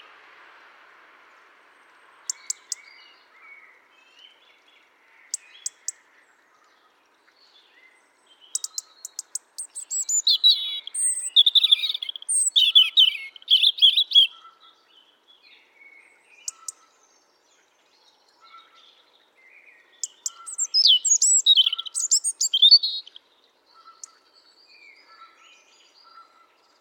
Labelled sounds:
European Robin (Erithacus rubecula)